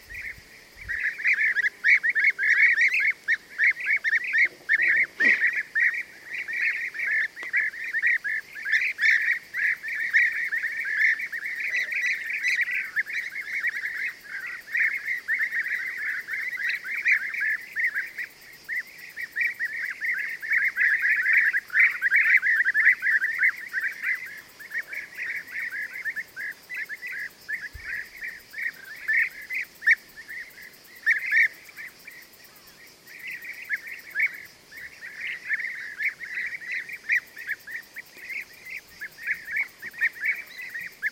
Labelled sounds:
European Bee-eater (Merops apiaster)
- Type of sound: flight call
- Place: Revest-des-Brousses, Alpes-de-Haute-Provence, Provence-Alpes-Côte d'Azur, France
- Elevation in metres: 650
- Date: 2015-07-17 18:00